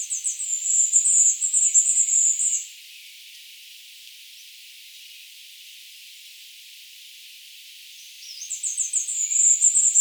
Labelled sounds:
Madeira Firecrest (Regulus madeirensis)